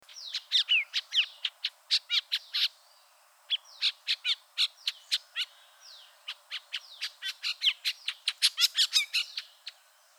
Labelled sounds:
Black Drongo (Dicrurus macrocercus)
- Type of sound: call, song
- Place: Aldona, North Goa, Goa, India
- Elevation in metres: 0
- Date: 2012-10-18 19:17